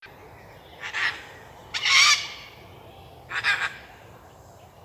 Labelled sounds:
Sulphur-crested Cockatoo (Cacatua galerita)
- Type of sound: flight call
- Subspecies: fitzroyi
- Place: Charles Darwin University, Darwin Municipality, Northern Territory, Australia
- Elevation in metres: 10
- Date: 2021-04-25 06:55